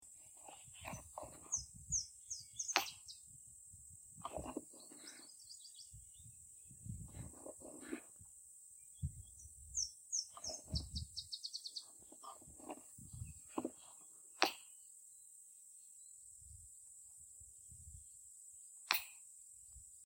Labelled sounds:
Yellow-billed Oxpecker (Buphagus africanus)
- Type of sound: Bill-snap
- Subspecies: africanus
- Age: nestling
- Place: Sabie Game Reserve (near Sabie Park), Ehlanzeni District Municipality, Mpumalanga, South Africa
- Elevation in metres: 320
- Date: 2021-12-06 10:30
- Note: This recording consists of two nestlings (14 days old) giving a loud warning bill-snap in response to a perceived threat at the nest entrance. Vegetation type: Mixed Combretum / Marula Woodland